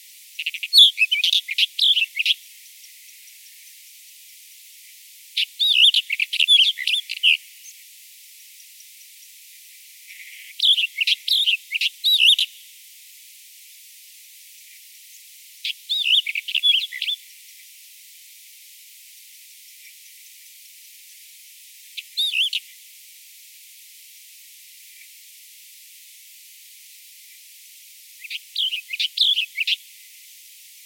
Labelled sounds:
Black Wheatear (Oenanthe leucura)
- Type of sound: song